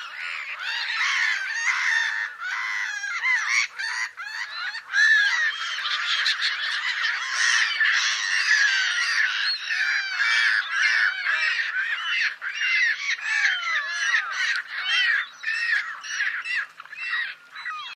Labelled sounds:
Black-headed Gull (Chroicocephalus ridibundus)
- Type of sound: call